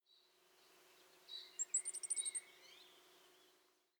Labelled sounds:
Coal Tit (Periparus ater)
- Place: Holm, Sømna, Nordland, Norway
- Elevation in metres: 20
- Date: 2021-06-05 21:00